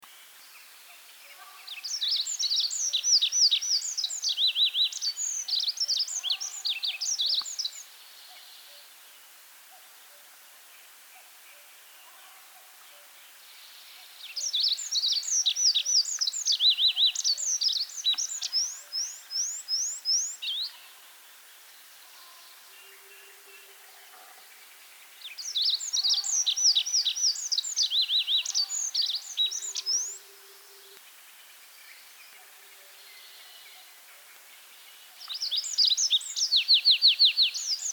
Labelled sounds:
Olive-backed Pipit (Anthus hodgsoni)
- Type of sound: song
- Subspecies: yunnanensis
- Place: Mongonmorit, Tov, Mongolia
- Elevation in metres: 2000
- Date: 2017-06-08 05:39